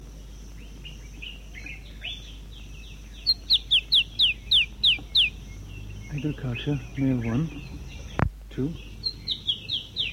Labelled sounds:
Splendid Sunbird (Cinnyris coccinigastrus)
- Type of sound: song
- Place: Legon Hill, University of Ghana, Ghana
- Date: 1975-06-25